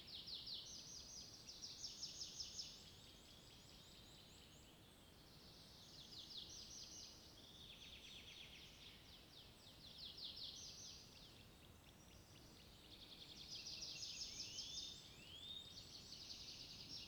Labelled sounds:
Tree Pipit (Anthus trivialis)
- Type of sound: song